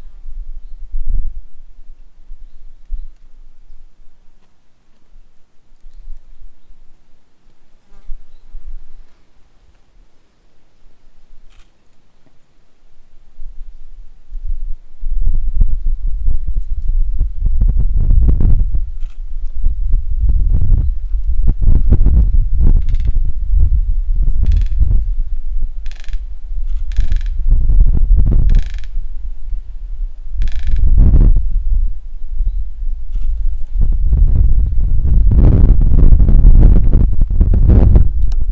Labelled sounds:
Black-billed Mountain Toucan (Andigena nigrirostris)
- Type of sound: call